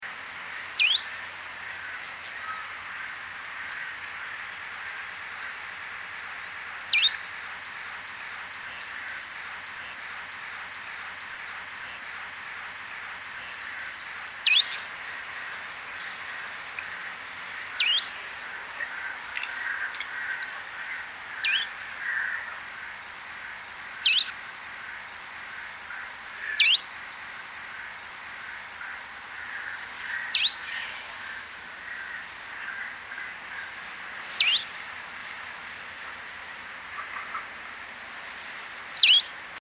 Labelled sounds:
Pallas's Leaf Warbler (Phylloscopus proregulus)
- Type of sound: call
- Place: Knokke-Heist, West-Vlaanderen, Belgium
- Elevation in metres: 0
- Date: 2015-11-01